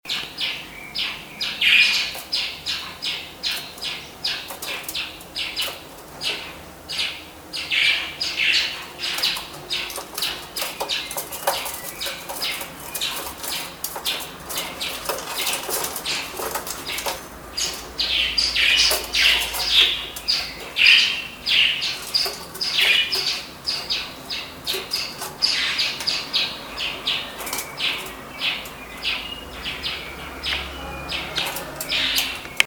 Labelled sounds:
Grey-breasted Martin (Progne chalybea)
- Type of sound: begging call
- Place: Buenos Aires, Ciudad Autónoma de Buenos Aires, Argentina
- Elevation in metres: 10
- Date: 2018-12-24 15:00